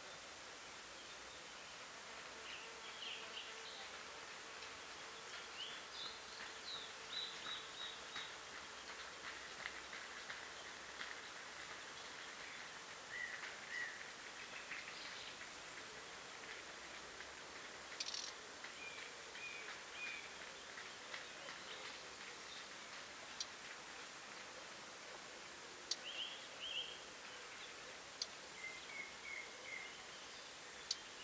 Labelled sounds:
Marsh Warbler (Acrocephalus palustris)